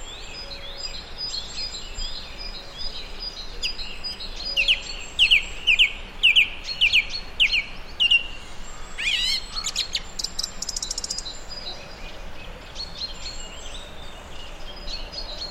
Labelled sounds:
Song Thrush (Turdus philomelos)
- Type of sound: song